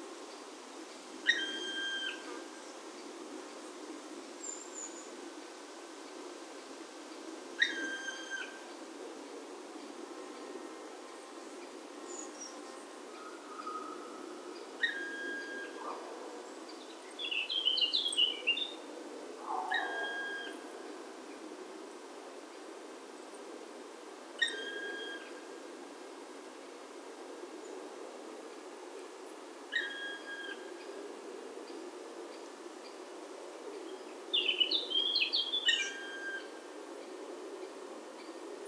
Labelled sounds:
Black Woodpecker (Dryocopus martius)